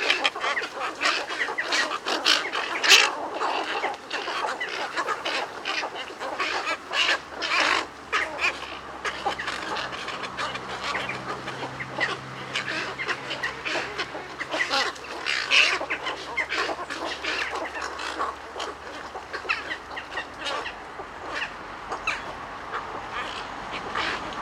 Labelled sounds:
Western Cattle Egret (Bubulcus ibis)